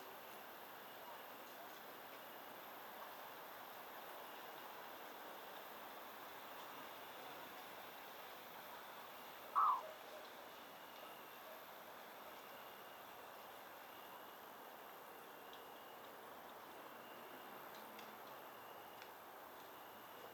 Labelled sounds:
Eurasian Bittern (Botaurus stellaris)
- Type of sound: nocturnal flight call